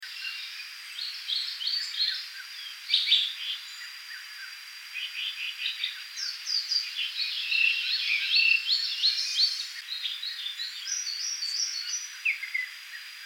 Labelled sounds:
Yellow-throated Woodland Warbler (Phylloscopus ruficapilla)
- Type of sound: song
- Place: Woodbush Forest Reserve, Mopani, Limpopo, South Africa
- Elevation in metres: 1400
- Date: 2019-01-05 06:10